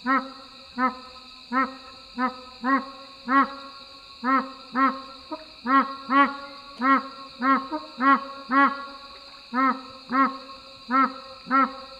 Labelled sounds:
Magpie Goose (Anseranas semipalmata)
- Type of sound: call